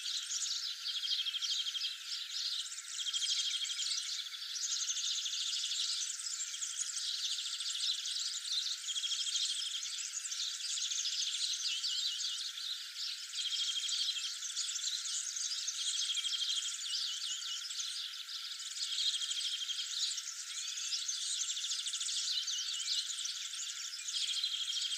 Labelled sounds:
European Serin (Serinus serinus)
- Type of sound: song